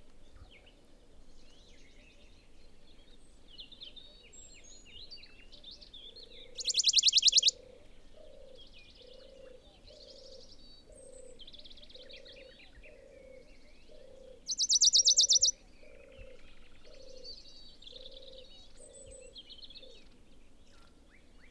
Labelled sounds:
Western Bonelli's Warbler (Phylloscopus bonelli)
- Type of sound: song